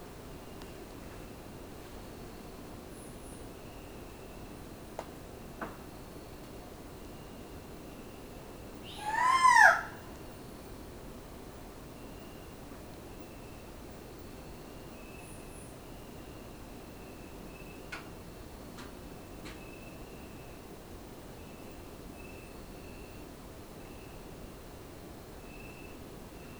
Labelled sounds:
Black-banded Owl (Strix huhula)
- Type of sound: call